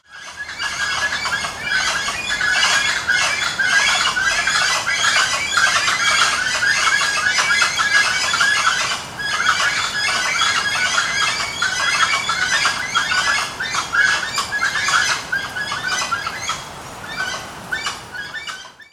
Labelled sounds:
Grey-headed Chachalaca (Ortalis cinereiceps)
- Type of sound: alarm call
- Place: Talari Mountain Lodge, Costa Rica
- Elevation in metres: 850
- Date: 2019-07-22 14:00
- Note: Outside my room; Roadside Hawks were hanging around so that may have been what caused the ruckus